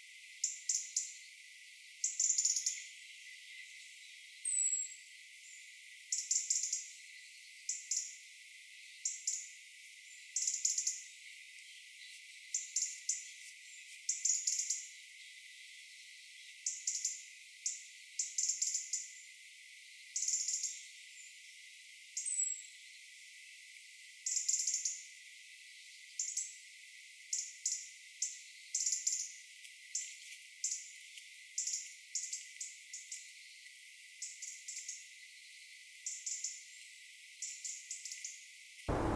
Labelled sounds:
European Robin (Erithacus rubecula)
- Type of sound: alarm call